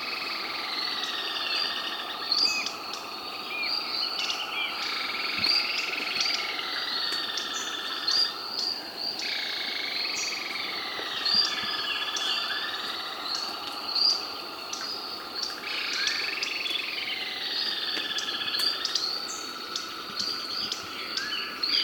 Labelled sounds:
Rufous-breasted Leaftosser (Sclerurus scansor)
- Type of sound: song